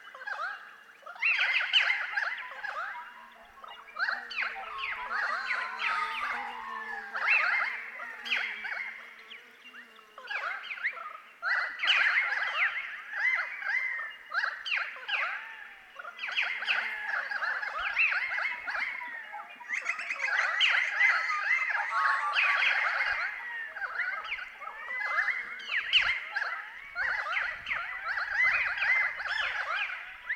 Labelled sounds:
Pied Currawong (Strepera graculina)